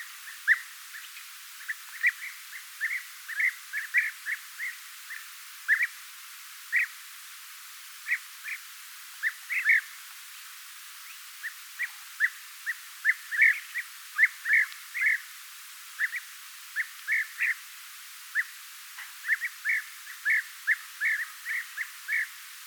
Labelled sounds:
European Bee-eater (Merops apiaster)